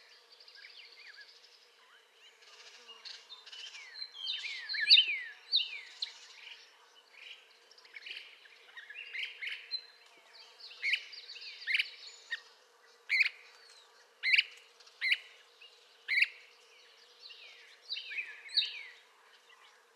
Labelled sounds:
Nutting's Flycatcher (Myiarchus nuttingi)
- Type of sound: call